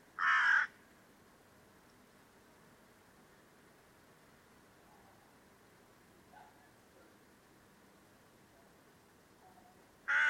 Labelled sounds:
Hooded Crow (Corvus cornix)
- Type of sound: call